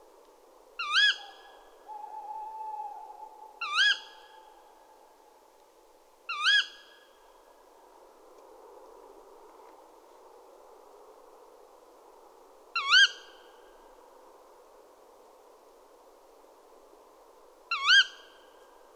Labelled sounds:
Tawny Owl (Strix aluco)